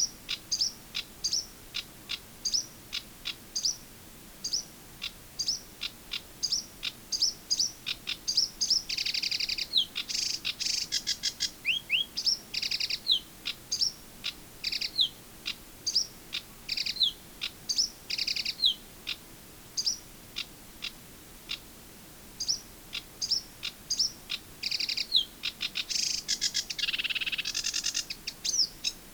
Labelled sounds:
Sedge Warbler (Acrocephalus schoenobaenus)
- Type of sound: song